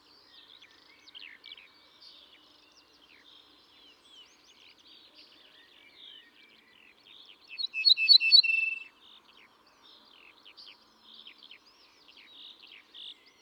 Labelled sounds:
Ortolan Bunting (Emberiza hortulana)
- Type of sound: song